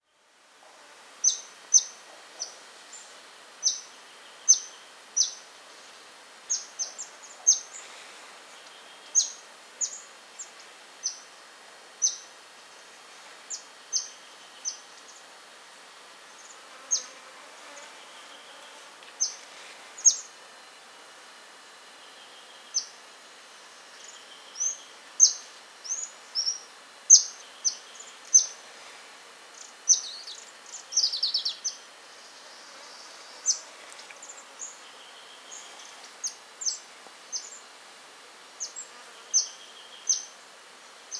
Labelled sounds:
Yellow-bellied Fantail (Chelidorhynx hypoxanthus)
- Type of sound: call, song
- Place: Lalitpur (near Godawari), Bagmati, Central Development Region, Nepal
- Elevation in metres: 2150
- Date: 2023-03-26 11:08
- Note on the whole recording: For clarity, a few songs of Grey-hooded Warbler were spliced out